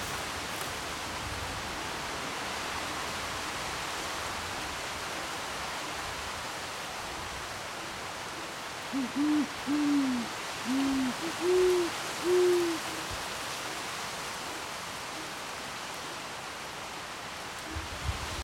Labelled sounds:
Great Horned Owl (Bubo virginianus)
- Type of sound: song